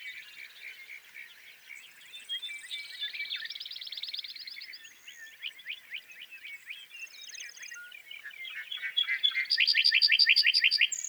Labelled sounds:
Lark Bunting (Calamospiza melanocorys)